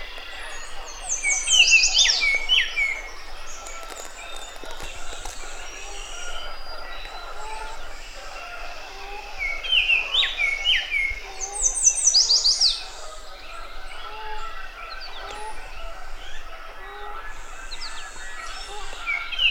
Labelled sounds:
Baltimore Oriole (Icterus galbula)
- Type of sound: song